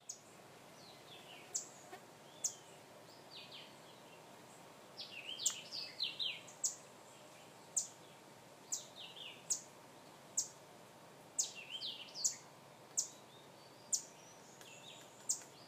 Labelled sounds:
American Redstart (Setophaga ruticilla)
- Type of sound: call
- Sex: female
- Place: Cayman Islands, Grand Cayman, Queen Elizabeth II Botanical Gardens, United Kingdom
- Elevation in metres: 10
- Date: 2017-04-26 11:20